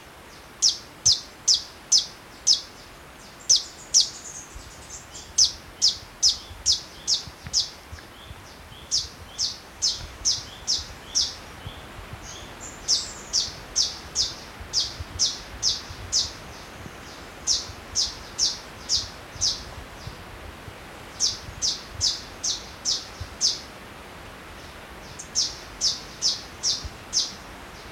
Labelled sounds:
Brown Violetear (Colibri delphinae)
- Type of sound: song